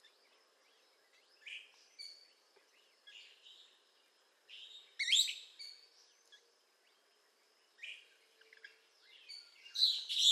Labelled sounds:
Thick-billed Kingbird (Tyrannus crassirostris)
- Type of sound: call